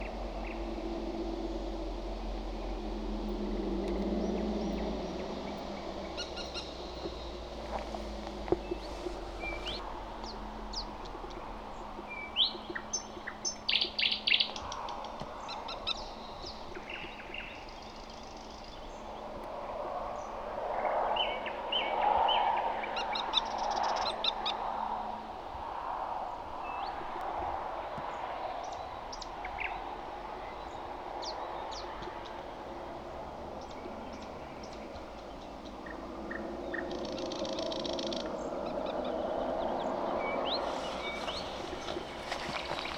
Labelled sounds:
Common Moorhen (Gallinula chloropus)
- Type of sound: nocturnal flight call
- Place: Norrtälje Municipality, Stockholms län, Sweden
- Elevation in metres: 20
- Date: 2022-06-11 01:20
- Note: Missidentified as Bar-tailed Godwit at first